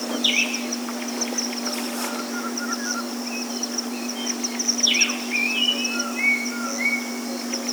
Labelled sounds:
Collared Palm Thrush (Cichladusa arquata)
- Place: Msasa Ranger Post, Karatu, Arusha Region, Tanzania
- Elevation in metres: 950
- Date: 2023-04-23 08:00